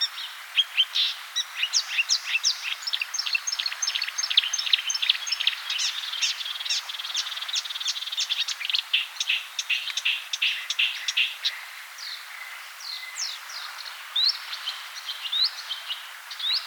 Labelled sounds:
Marsh Warbler (Acrocephalus palustris)
- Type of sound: song